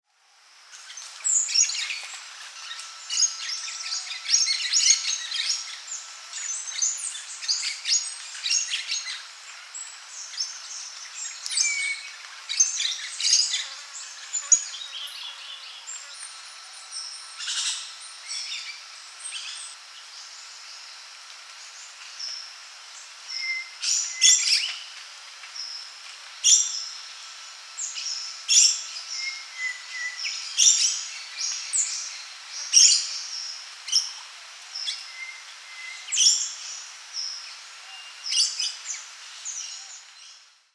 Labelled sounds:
Yellow-cheeked Lorikeet (Saudareos meyeri)
- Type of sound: song
- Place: Lore Lindu National Park, Sulawesi, Indonesia
- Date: 2007-09-28